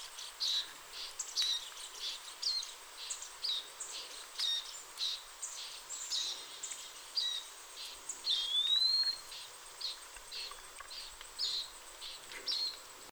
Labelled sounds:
Eastern Wood Pewee (Contopus virens)